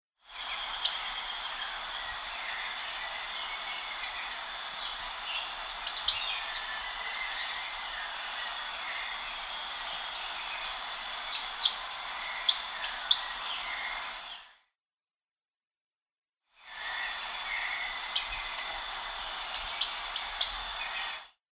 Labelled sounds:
Bahia Tyrannulet (Phylloscartes beckeri)
- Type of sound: call
- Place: RPPN Serra Bonita, Camacan, Bahia., Brazil
- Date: 2009-01-22 9:13